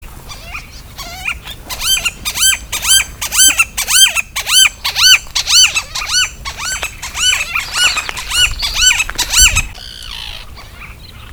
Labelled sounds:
White-tailed Lapwing (Vanellus leucurus)
- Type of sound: alarm call
- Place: Karaulbazar District, Bukhara Province, Uzbekistan
- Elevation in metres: 220
- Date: 2014-05-08 08:30